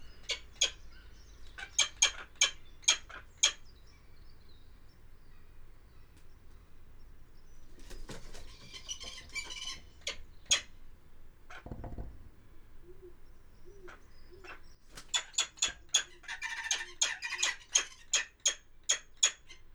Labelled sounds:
Lanner Falcon (Falco biarmicus)
- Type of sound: call
- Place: Beaucens, Hautes-Pyrénées, Occitanie, France
- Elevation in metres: 550
- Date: 2010-04-01 09:12
- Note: In captivity, at Donjon des Aigles